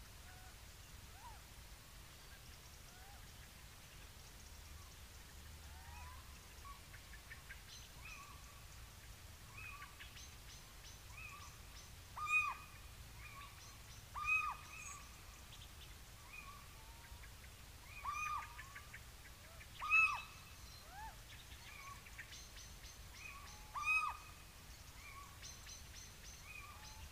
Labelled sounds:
Little Owl (Athene noctua)